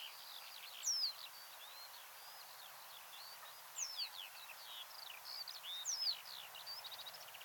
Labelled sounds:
Common Reed Bunting (Emberiza schoeniclus)
- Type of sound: call
- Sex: male
- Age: adult
- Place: Ville-Houdlémont, Meurthe-et-Moselle, Grand Est, France
- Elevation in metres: 320
- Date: 2021-03-01 06:00